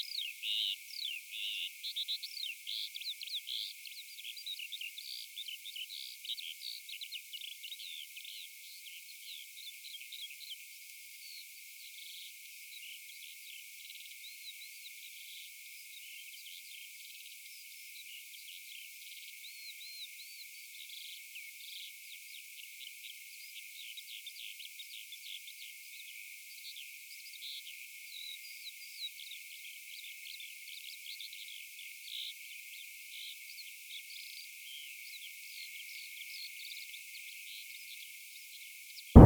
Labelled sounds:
Eurasian Skylark (Alauda arvensis)